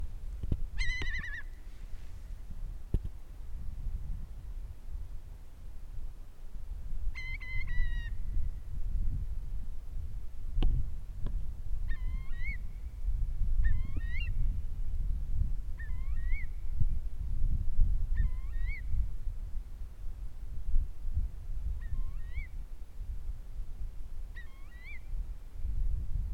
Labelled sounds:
Eurasian Curlew (Numenius arquata)
- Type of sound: alarm call
- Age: adult
- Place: Kilmory, Isle of Rum, Scotland, United Kingdom
- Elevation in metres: 20
- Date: 2021-06-06 21:46